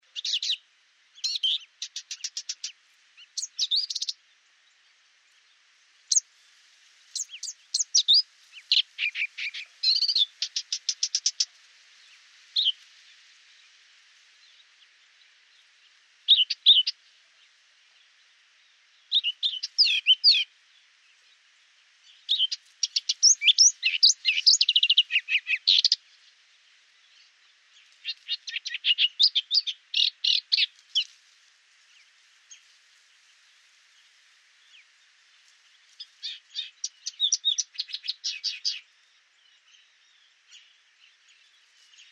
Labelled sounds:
Manchurian Reed Warbler (Acrocephalus tangorum)
- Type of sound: song
- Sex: male
- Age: adult
- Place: Nanpu, Luannan, Tangshan Shi, Hebei Sheng, China
- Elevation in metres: 0
- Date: 2018-07-06 07:30